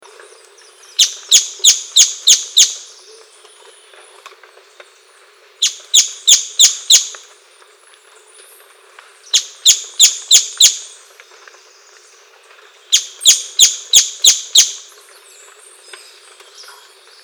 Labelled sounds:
Streak-capped Treehunter (Thripadectes virgaticeps)
- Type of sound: call
- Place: Cali, Valle del Cauca, Colombia
- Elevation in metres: 2000
- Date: 2017-09-16 07:36
- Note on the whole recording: Actually somewhat overnmodulated. Substantial fft and noise filtering performed. Habitat semi-open farmland at edge of reasonable hill forest. One bird getting excited over some pb